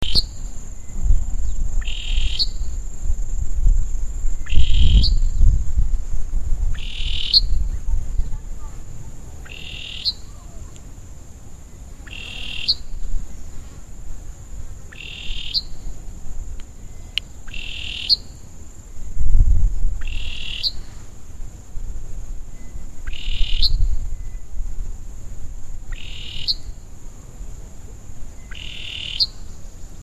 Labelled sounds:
Croaking Cisticola (Cisticola natalensis)
- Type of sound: call, song
- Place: Lazy J Ranch, Lusaka, Zambia
- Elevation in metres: 1400
- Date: 2011-12-22